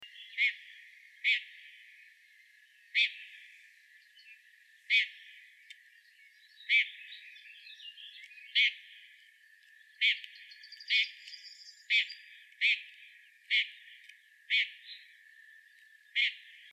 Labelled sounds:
Red-backed Shrike (Lanius collurio)
- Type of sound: call
- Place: Wielkopolski National Park, Wielkopolskie Voivodeship, Poland
- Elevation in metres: 80
- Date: 2012-05-18 10:00